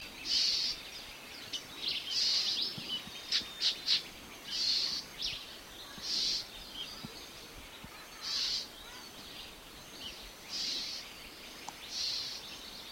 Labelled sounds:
White-lored Gnatcatcher (Polioptila albiloris)
- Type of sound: call
- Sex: male
- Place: La Borona, Nicaragua
- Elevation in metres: 200
- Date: 2016-06-01 07:00